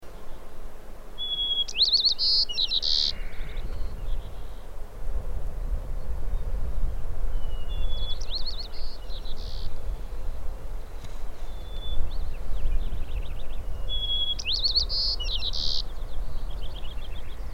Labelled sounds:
White-crowned Sparrow (Zonotrichia leucophrys)
- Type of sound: song
- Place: Upper Park Creek Rd, Rio Grande NF, Rio Grande County, Colorado, United States
- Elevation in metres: 3500
- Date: 2014-07-04 11:20